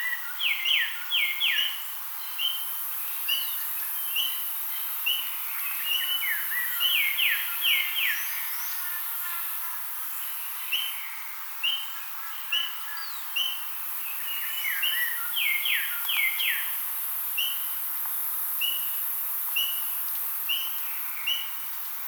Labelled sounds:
African Hill Babbler (Sylvia abyssinica)
- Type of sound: song
- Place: Vikongwa camp and general area, Ndundulu, Udzungwa Mts, Tanzania
- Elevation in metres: 1575
- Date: 2018-11-04 15:39